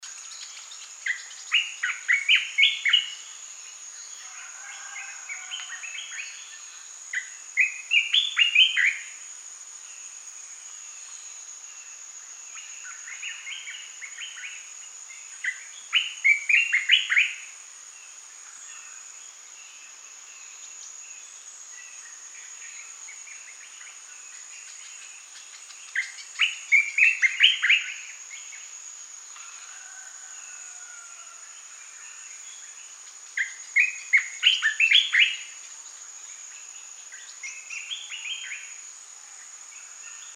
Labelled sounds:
Olive-winged Bulbul (Pycnonotus plumosus)
- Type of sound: song
- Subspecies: porphyreus
- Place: North Siberut, Kepulauan Mentawai, West Sumatra, Indonesia
- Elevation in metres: 50
- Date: 2019-08-22 06:32